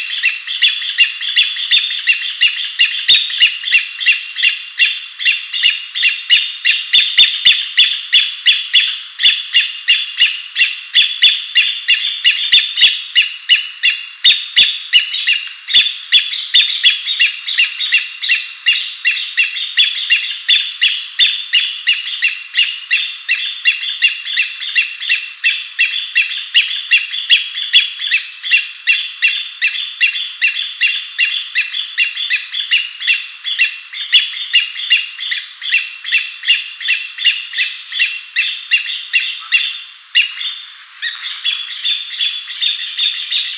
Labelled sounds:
Crowned Hornbill (Lophoceros alboterminatus)
- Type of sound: call